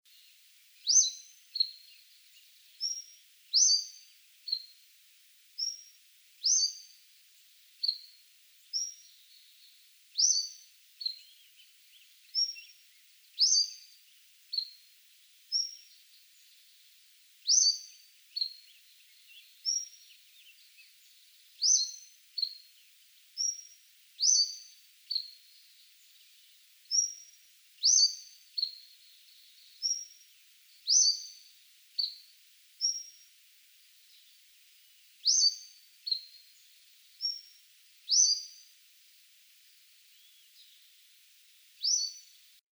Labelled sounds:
Cordilleran Flycatcher (Empidonax occidentalis)
- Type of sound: song
- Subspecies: hellmayri
- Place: South Fork Cave Creek Canyon, Chiricahua Mountains, Cochise County, Arizona, United States
- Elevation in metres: 1700
- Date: 2009-06-27 06:27
- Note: Second individual/territory recorded today (1st recording)